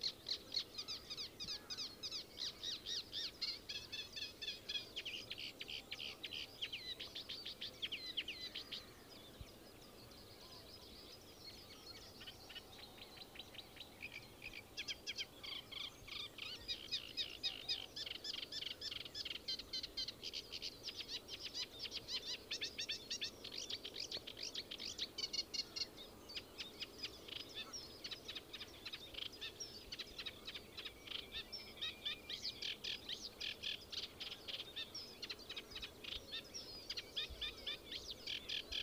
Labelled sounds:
Eurasian Reed Warbler (Acrocephalus scirpaceus)
- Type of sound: song